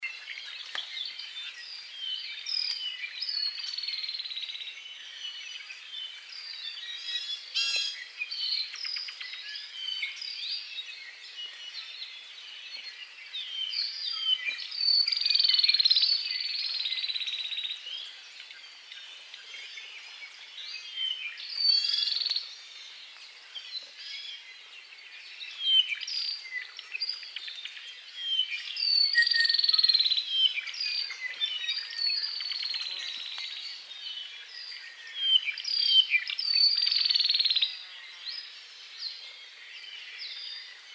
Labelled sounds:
Apapane (Himatione sanguinea)
- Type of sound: song
- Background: Iiwi (Drepanis coccinea)
- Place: Hakalau NWR, E slope Mauna Kea, Hawai'i (Big Island), HA, United States
- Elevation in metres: 1900
- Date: 2014-04-12 12:00
- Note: Natural song from unseen birds in O'hia-dominated fairly natural forest. This loud descending trill was the focal sound here, and while not visually confirmed, I'm pretty certain it is Apapane. The loud wheezy calls are I'iwi